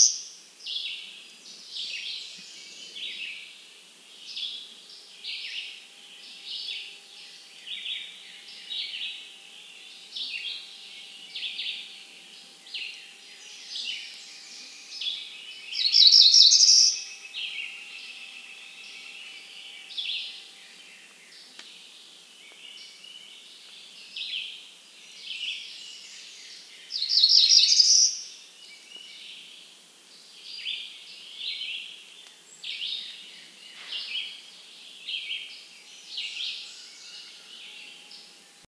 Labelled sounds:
Cerulean Warbler (Setophaga cerulea)
- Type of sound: song